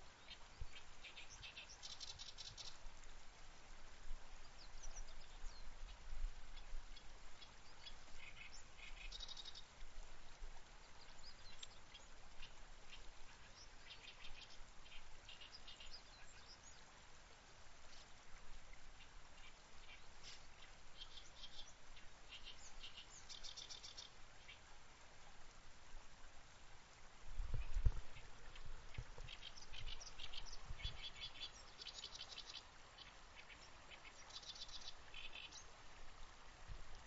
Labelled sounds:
Oriental Reed Warbler (Acrocephalus orientalis)
- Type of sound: song